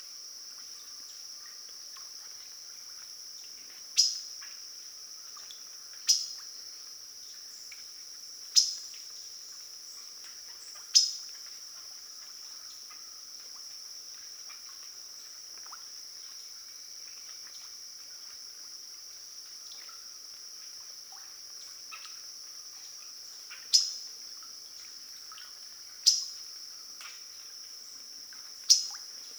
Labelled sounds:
Northern Waterthrush (Parkesia noveboracensis)
- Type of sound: call